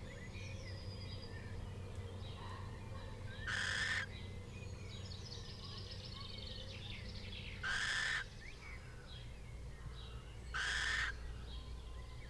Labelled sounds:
Little Owl (Athene noctua)
- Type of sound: call